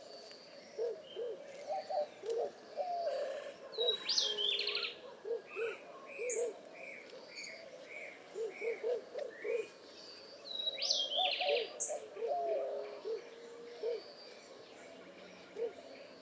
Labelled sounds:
Russet-crowned Motmot (Momotus mexicanus)